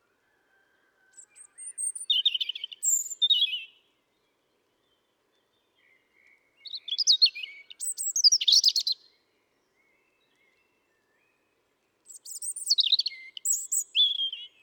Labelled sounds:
European Robin (Erithacus rubecula)
- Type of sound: song